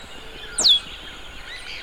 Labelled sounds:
Ruddy-breasted Seedeater (Sporophila minuta)
- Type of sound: call
- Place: Canoabo area, Carabobo, Venezuela
- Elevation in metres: 200
- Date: 1997-03-16 09:00
- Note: ID certainty 100%. (Archiv. tape 56 side A track 32 seq. A)